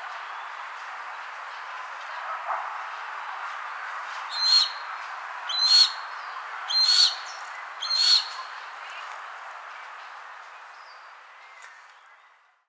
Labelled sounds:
Harris's Hawk (Parabuteo unicinctus)
- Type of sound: call